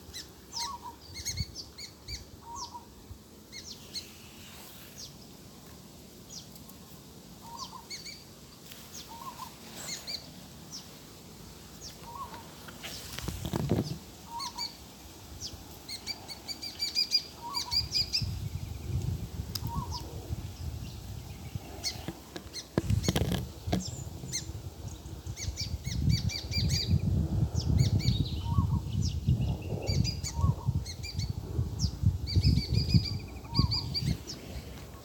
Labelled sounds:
White-throated Honeyeater (Melithreptus albogularis)
- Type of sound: call
- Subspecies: albogularis
- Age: adult
- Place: Holmes, Darwin Municipality, Northern Territory, Australia
- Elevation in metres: 10
- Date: 2021-07-12 18:24